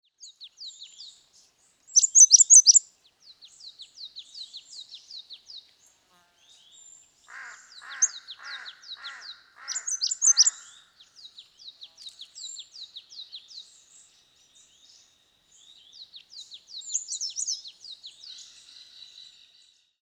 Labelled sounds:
Ashy-throated Warbler (Phylloscopus maculipennis)
- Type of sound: song
- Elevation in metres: 1300
- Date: 2019-04-20 5:56